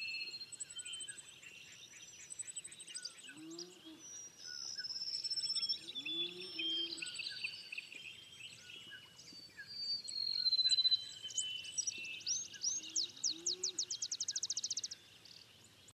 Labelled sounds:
Cassin's Sparrow (Peucaea cassinii)
- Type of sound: song